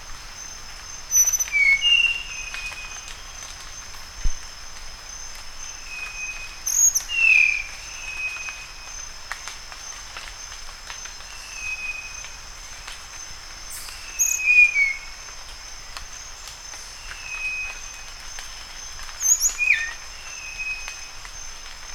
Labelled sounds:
Sunda Blue Flycatcher (Cyornis caerulatus)
- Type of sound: song